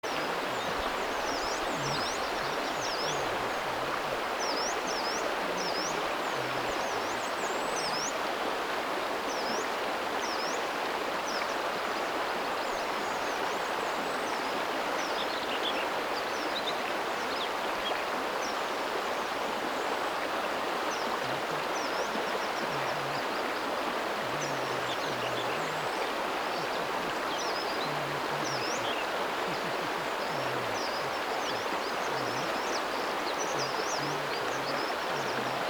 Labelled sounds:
Yellow-browed Warbler (Phylloscopus inornatus)
- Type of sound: call
- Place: Momskiy Natsional'nyy Ulus, Sakha Republic, Russian Federation
- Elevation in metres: 500
- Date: 2021-06-14 08:30